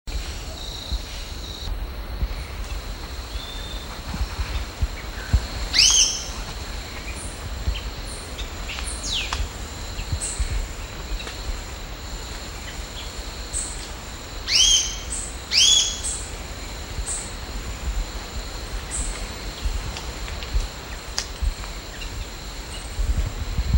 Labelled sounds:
Zimmer's Flatbill (Tolmomyias assimilis)
- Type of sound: song
- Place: Heath River Wildlife Center, Rio Heath, La Paz, Bolivia
- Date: 2005-05-03 11:15